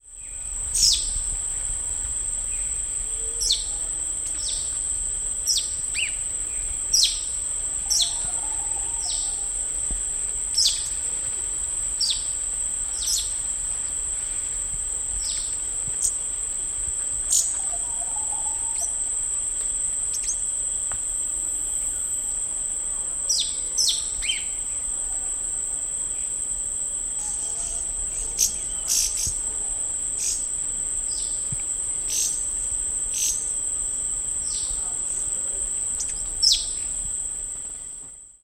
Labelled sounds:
Yellow-green Grosbeak (Caryothraustes canadensis)
- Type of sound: call, song
- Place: La Escalera, Bolívar, Venezuela
- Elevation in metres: 1400
- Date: 2008-03-30 00:00